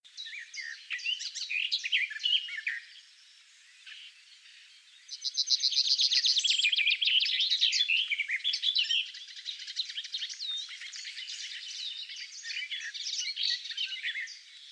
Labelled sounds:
Garden Warbler (Sylvia borin)
- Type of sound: song
- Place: Gedser, Kroghage, Denmark
- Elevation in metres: 4
- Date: 2010-06-06 05:15
- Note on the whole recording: Aggressive filtering option 'low and high pass' used in Audacity